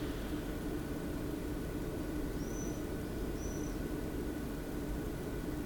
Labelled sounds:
Common Swift (Apus apus)
- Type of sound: nocturnal flight call
- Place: Uppsala, Uppsala, Uppsala län, Sweden
- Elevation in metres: 30
- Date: 2022-06-08 00:01